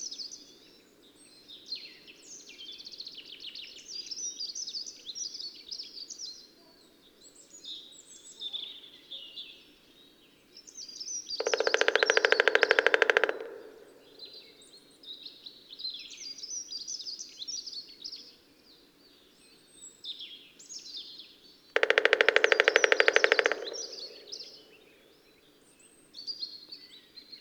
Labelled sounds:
Eurasian Three-toed Woodpecker (Picoides tridactylus)
- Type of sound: drumming